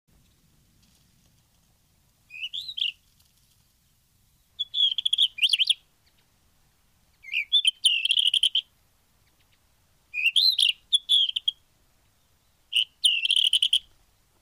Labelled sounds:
Rufous-tailed Scrub Robin (Cercotrichas galactotes)
- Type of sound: song
- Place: bollullos par del condado, huelva, andalucía, Spain
- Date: 2016-06-25